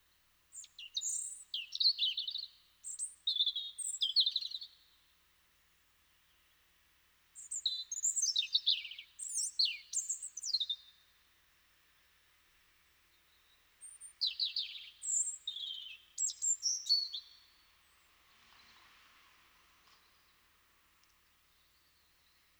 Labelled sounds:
European Robin (Erithacus rubecula)